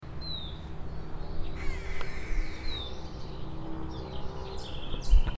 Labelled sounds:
Harris's Hawk (Parabuteo unicinctus)
- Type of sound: alarm call
- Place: Barrio Los Cardos, Exaltacion de La Cruz, Prov. Buenos Aires, Argentina
- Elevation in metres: 24
- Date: 2010-10-16 06:21